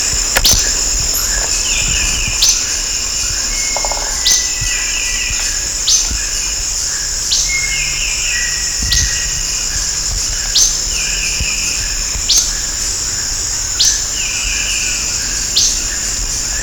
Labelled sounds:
Acadian Flycatcher (Empidonax virescens)
- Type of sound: call
- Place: Canopy Tower, Panama
- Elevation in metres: 240
- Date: 2000-12-26
- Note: Thanks to several contributors who identified this call in the Mysteries forum